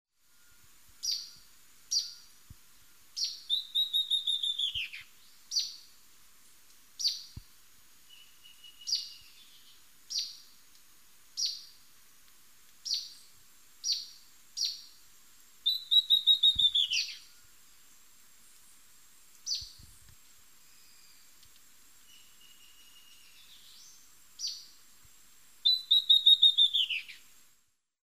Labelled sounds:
Southern Chestnut-tailed Antbird (Sciaphylax hemimelaena)
- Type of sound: song
- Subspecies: pallens
- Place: Cristalino Jungle Lodge, MT, Brazil
- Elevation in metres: 270
- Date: 2006-06-06 10:30
- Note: One of few records of this species from the right bank of the Teles Pires. Loud chip notes from Black-faced Antbird in the foreground